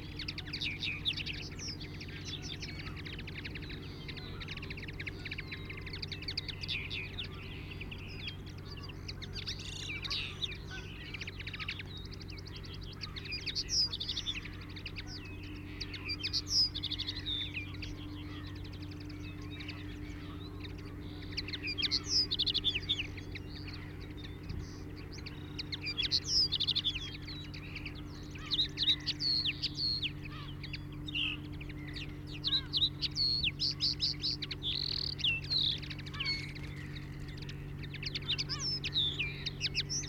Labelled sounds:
Common Linnet (Linaria cannabina)